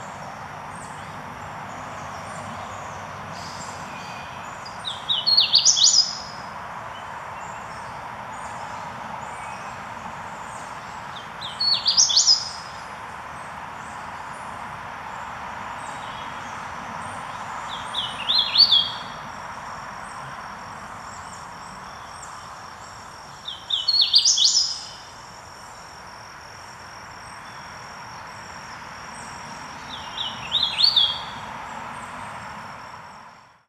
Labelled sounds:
Hooded Warbler (Setophaga citrina)
- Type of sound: song